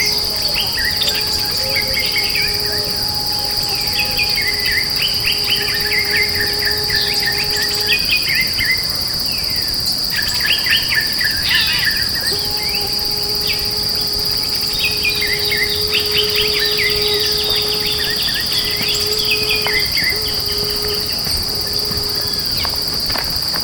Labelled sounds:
Blue-grey Saltator (Saltator coerulescens)